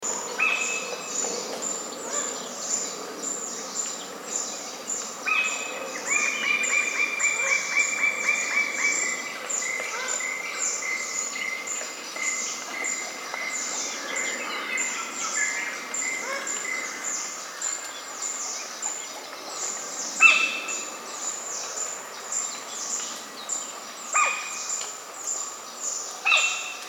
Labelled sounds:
White-bellied Woodpecker (Dryocopus javensis)
- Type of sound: song
- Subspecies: hodgsonii
- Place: Thattekad Bird Sanctuary--Urulanthanni, Idukki County, Kerala, India
- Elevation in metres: 60
- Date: 2016-02-03 08:09